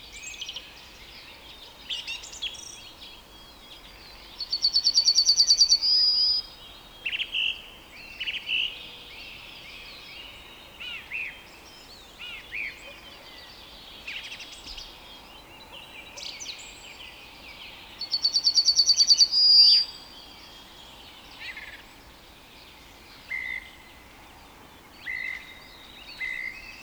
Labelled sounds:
Yellowhammer (Emberiza citrinella)
- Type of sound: song